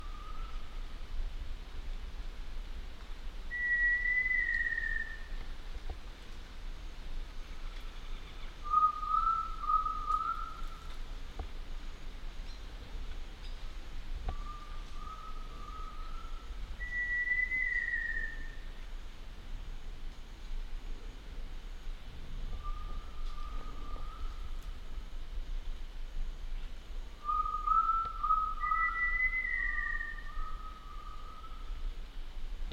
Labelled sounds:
Little Tinamou (Crypturellus soui)
- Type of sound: song
- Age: adult
- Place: San Joaquin (near Puerto Ustarez), Mamore, Departamento del Beni, Bolivia
- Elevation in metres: 140
- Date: 2021-08-13 16:46
- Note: in High humid forest undergrowth